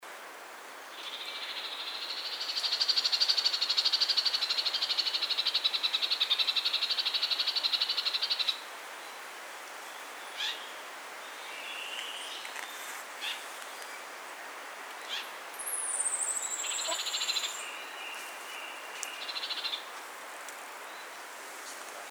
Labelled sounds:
Yellow-crowned Parakeet (Cyanoramphus auriceps)
- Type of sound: call
- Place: Gunn Lake Nature Trail, Fiordland National Park, Southland District, Southland, New Zealand
- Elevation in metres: 480
- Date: 2014-11-24 17:00